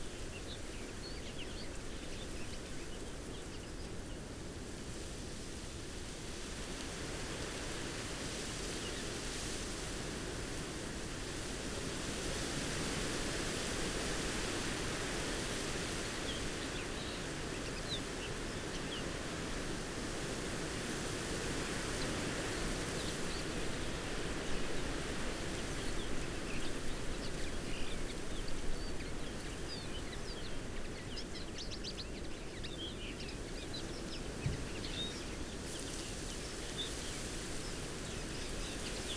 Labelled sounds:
Common Linnet (Linaria cannabina)